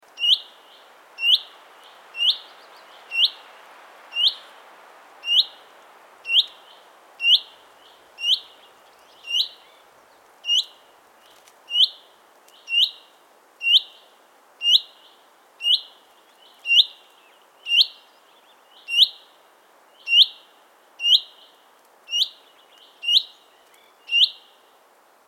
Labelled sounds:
Common Chaffinch (Fringilla coelebs)
- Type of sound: call
- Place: Great Britain, Highland, Scotland, United Kingdom
- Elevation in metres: 240
- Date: 2019-01-05 10:00